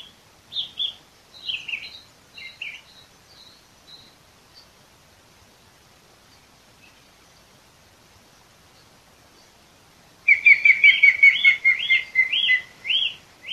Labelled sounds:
Grey-headed Woodpecker (Picus canus)
- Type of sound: song